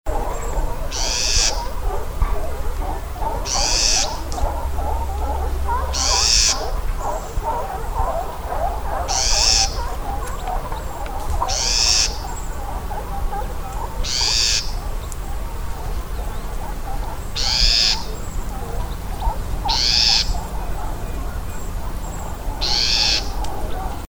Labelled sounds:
Bewick's Wren (Thryomanes bewickii)
- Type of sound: call
- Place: Rocky Point Bird Observatory, Metchosin, Vancouver Island, BC, Canada
- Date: 2012-08-16 09:32